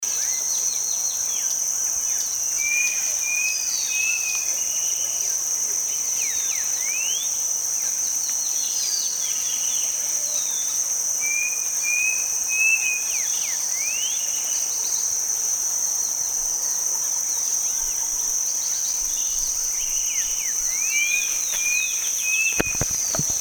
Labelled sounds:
Striped Cuckoo (Tapera naevia)
- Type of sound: song
- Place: La Majada, Departamento de Santa Bárbara, Honduras
- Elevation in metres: 650
- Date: 2019-08-04 06:00
- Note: Grabado con Olympus LS-P4